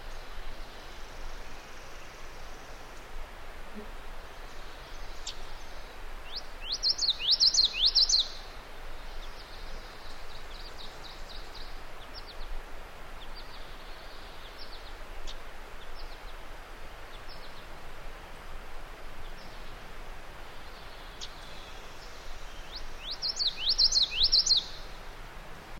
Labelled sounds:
Common Yellowthroat (Geothlypis trichas)
- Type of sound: song